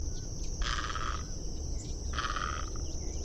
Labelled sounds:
Great Egret (Ardea alba)
- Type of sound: flight call
- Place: Minatitlán, Minatitlán, Veracruz, Mexico
- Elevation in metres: 30
- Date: 2016-02-26 09:00